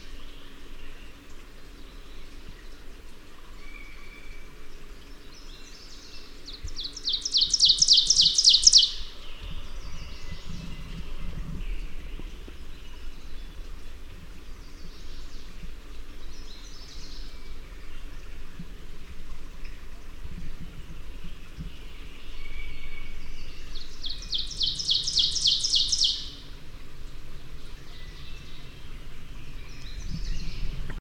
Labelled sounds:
Ovenbird (Seiurus aurocapilla)
- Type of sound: song